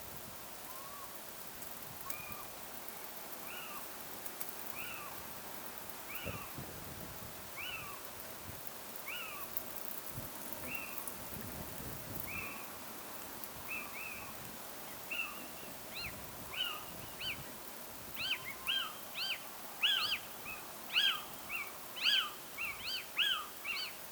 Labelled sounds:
Little Owl (Athene noctua)